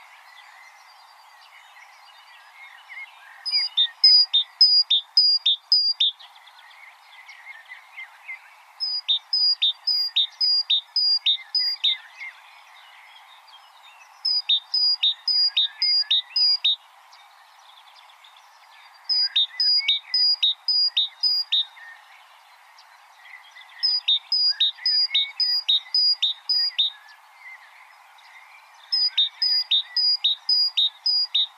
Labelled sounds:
Great Tit (Parus major)
- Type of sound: song